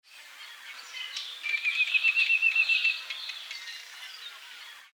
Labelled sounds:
Grey-capped Warbler (Eminia lepida)
- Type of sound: song
- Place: Mabamba Bay, Busiro (near Entebbe), Wakiso, Central Region, Uganda
- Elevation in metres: 1100
- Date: 2015-02-22 09:46
- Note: Habitat: garden, bushland